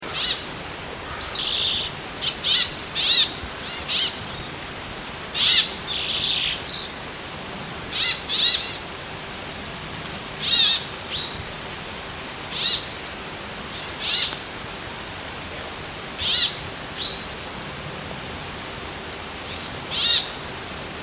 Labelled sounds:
Brambling (Fringilla montifringilla)
- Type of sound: call, song
- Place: Overveen, Bloemendaal, Noord-Holland, Netherlands
- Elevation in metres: 10
- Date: 1990-10-20 11:00